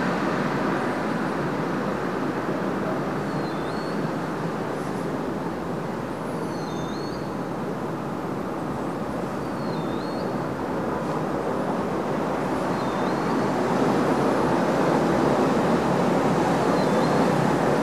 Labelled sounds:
Band-winged Nightjar (Systellura longirostris)
- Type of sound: song